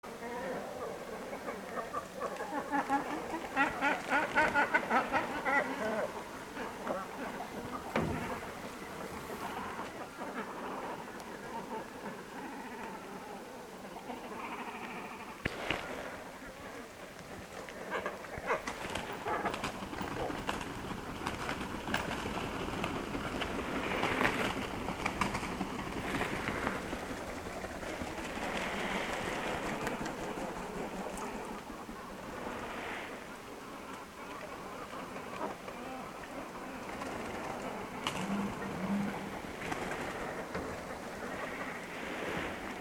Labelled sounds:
Great Cormorant (Phalacrocorax carbo)
- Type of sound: call
- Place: Damchik, Kamyzyaksky District, Astrakhan Oblast, Russian Federation
- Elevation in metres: -20
- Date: 2021-09-28 23:00